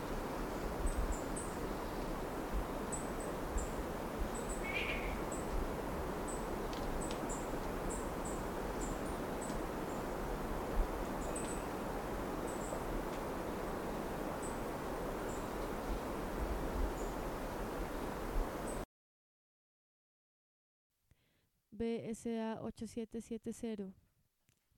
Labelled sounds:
Common Bush Tanager (Chlorospingus flavopectus)